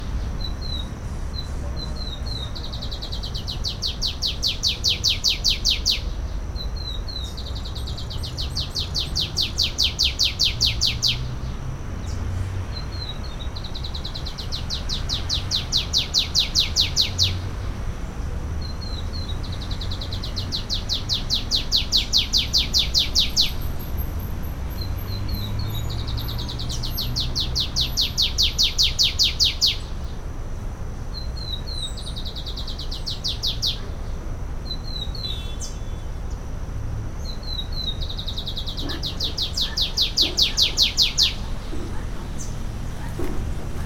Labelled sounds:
Buff-rumped Warbler (Myiothlypis fulvicauda)
- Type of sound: song
- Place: La Samaria, Ibagué, Colombia
- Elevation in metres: 1000
- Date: 2020-05-04 06:00